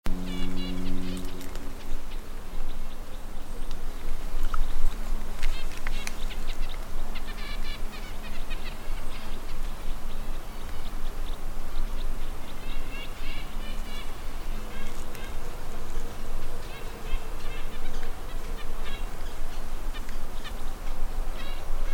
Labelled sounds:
Red-breasted Nuthatch (Sitta canadensis)
- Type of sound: call
- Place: Rocky Point Bird Observatory, Metchosin, Vancouver Island, BC, Canada
- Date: 2012-09-03 10:54